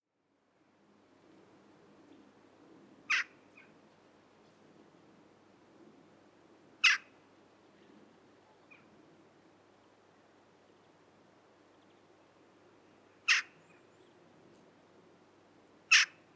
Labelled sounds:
Western Jackdaw (Coloeus monedula)
- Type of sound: call
- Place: Tartu, Tartu City, Tartu maakond, Estonia
- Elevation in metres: 60
- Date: 2021-11-14 07:00
- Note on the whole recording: Kjak-call. Bird in a tree. HPF